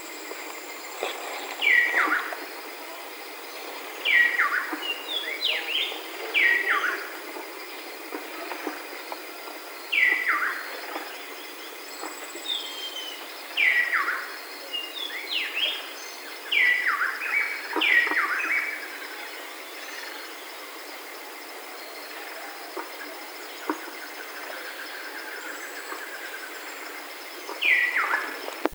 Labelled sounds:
Rosy Thrush-tanager (Rhodinocichla rosea)
- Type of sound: song